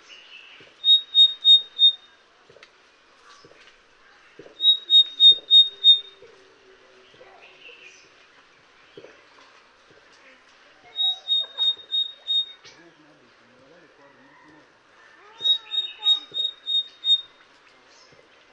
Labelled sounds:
Red-cheeked Wattle-eye (Platysteira blissetti)
- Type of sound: song